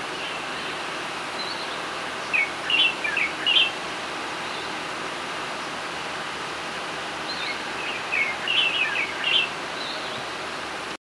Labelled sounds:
Light-vented Bulbul (Pycnonotus sinensis)